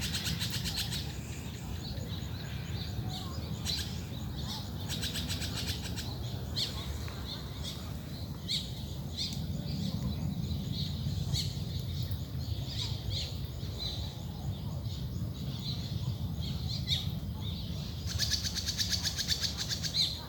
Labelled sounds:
White-gaped Honeyeater (Stomiopera unicolor)
- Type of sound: song